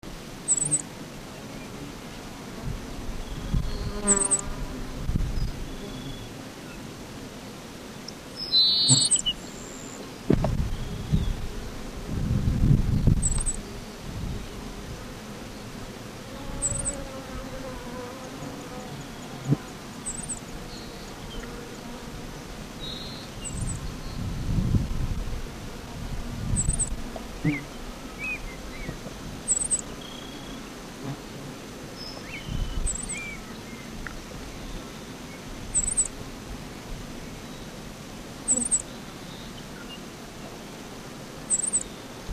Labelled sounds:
Black-masked Finch (Coryphaspiza melanotis)
- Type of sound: song
- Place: Aguará Ñu, Canindeyú, Paraguay
- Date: 1997-11-15